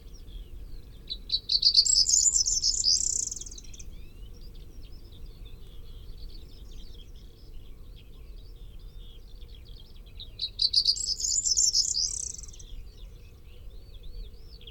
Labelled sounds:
Corn Bunting (Emberiza calandra)
- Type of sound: song
- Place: Ryedale District (near West Heslerton), North Yorkshire, England, United Kingdom
- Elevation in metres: 120
- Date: 2007-06-18
- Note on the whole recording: Corn bunting song ... not filtered ... parabolic ... background noise ... early morning